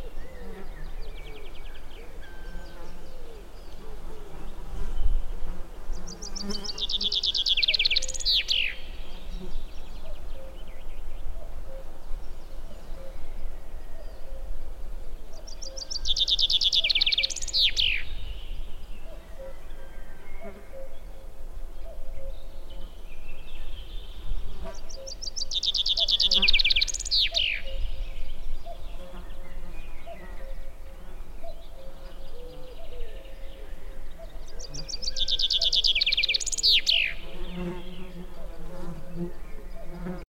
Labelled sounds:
Common Chaffinch (Fringilla coelebs)
- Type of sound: song